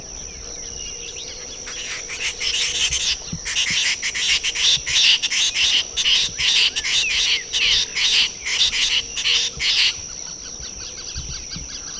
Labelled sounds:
Fasciated Wren (Campylorhynchus fasciatus)
- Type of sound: song
- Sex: female, male
- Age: adult
- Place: Bellavista (near San Agustin), Jaén, Cajamarca, Peru
- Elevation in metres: 750
- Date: 2022-11-19 06:30